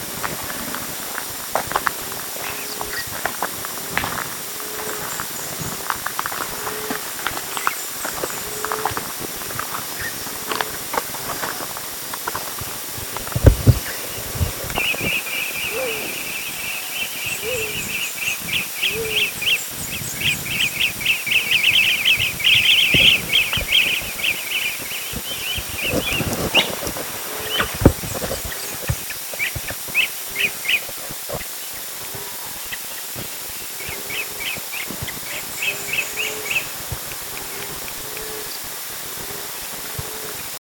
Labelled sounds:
Blue-throated Bee-eater (Merops viridis)
- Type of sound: call